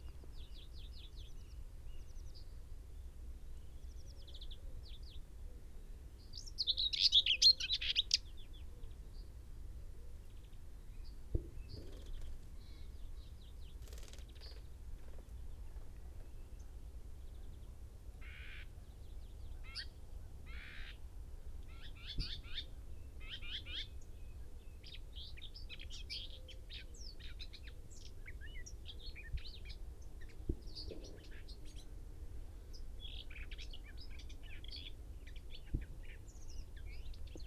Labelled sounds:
Common Whitethroat (Curruca communis)